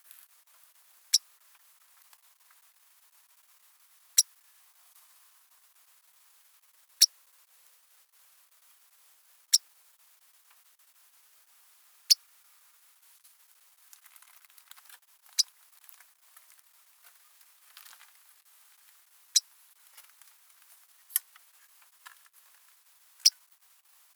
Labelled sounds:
Northern Waterthrush (Parkesia noveboracensis)
- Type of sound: call
- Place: Topolobampo, Ahome, Sinaloa, Mexico
- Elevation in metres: 40
- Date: 2020-01-08 08:00
- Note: Recforge ll en moto G5 plus